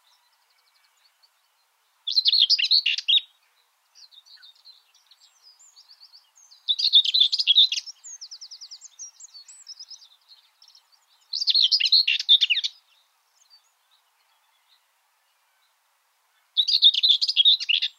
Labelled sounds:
Common Whitethroat (Curruca communis)
- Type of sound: song